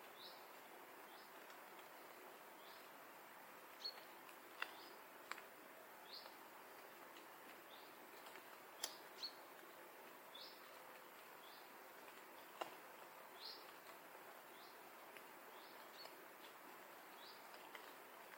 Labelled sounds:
Common Chaffinch (Fringilla coelebs)
- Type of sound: call